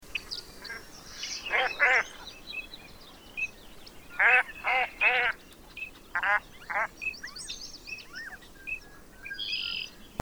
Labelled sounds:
Redhead (Aythya americana)
- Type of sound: call
- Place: Burke County prairie potholes, North Dakota, United States
- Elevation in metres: 750
- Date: 2012-05-10 10:00
- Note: calls from a female bird flushing off a small prairie pothole